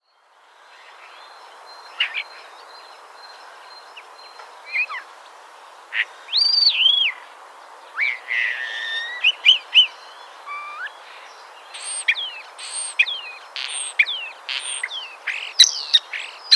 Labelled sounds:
Common Starling (Sturnus vulgaris)
- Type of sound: song
- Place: Hägendorf, Olten, Solothurn, Switzerland
- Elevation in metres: 500
- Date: 2018-03-30 10:46